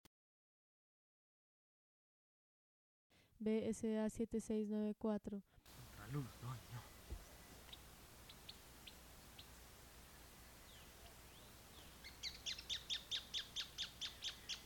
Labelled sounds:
White-throated Tyrannulet (Mecocerculus leucophrys)
- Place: La Cristalina, Colombia
- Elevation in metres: 3100
- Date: 2002-02-21